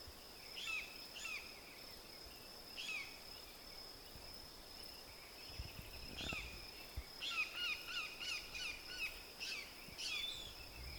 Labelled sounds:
Brown Jay (Psilorhinus morio)
- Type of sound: call
- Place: TCU Research Station, Costa Rica
- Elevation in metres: 700
- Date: 2011-03-15 06:00
- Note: Small group, forest edge